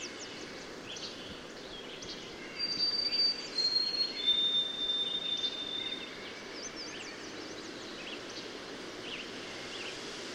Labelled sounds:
White-throated Sparrow (Zonotrichia albicollis)
- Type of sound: song
- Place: Thickwood Hills, Leask No. 464 (near Krydor), Saskatchewan, Canada
- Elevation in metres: 600
- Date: 2016-06-28 07:57
- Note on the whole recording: The bird was singing from closed canopy woodland (trembling aspen, balsam poplar) with understory of hazelnut and other shrubs/herbs, close to a small lake